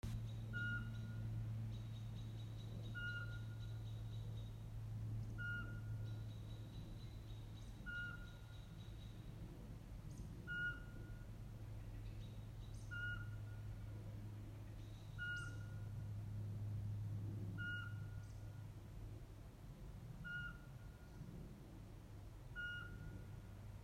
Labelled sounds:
Eurasian Pygmy Owl (Glaucidium passerinum)
- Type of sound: song
- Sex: male
- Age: adult
- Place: Uppsala, Uppsala län, Sweden
- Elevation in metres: 40
- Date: 2020-03-18 18:30